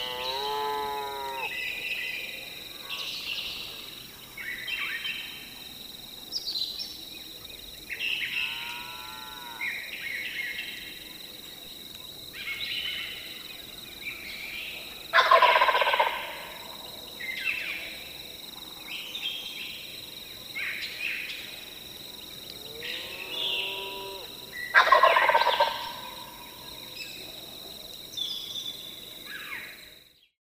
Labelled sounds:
Wild Turkey (Meleagris gallopavo)
- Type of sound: song